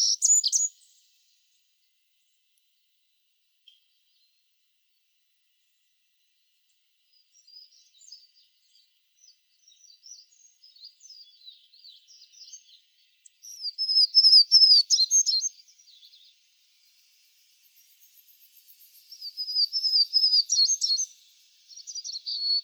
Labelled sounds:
Townsend's Warbler (Setophaga townsendi)